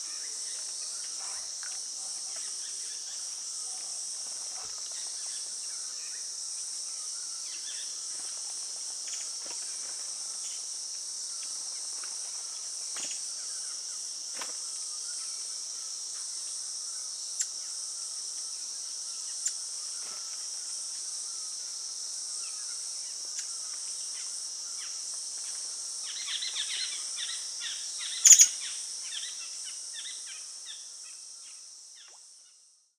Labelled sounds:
Rufous Sibia (Heterophasia capistrata)
- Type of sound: call